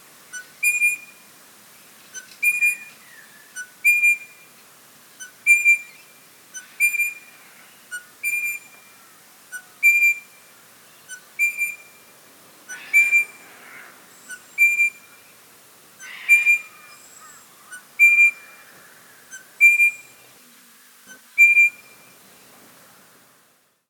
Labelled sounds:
Pale-headed Rosella (Platycercus adscitus)
- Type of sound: call
- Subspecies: palliceps
- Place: Maleny, Sunshine Coast Regional, Queensland, Australia
- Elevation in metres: 420
- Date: 2017-11-20 05:35